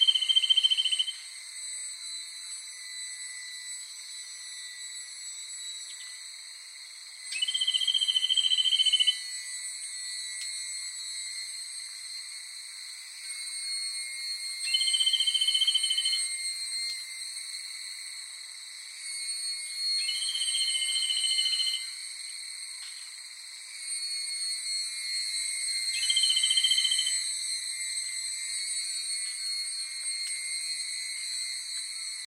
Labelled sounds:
Trilling Gnatwren (Ramphocaenus melanurus)
- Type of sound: song